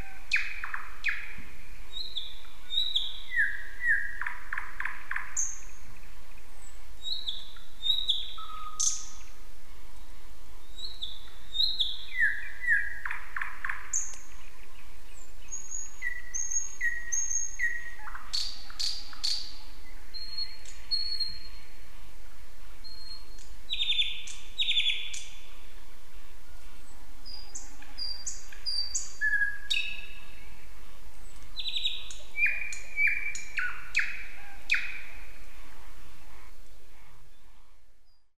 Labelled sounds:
Thrush Nightingale (Luscinia luscinia)
- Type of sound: song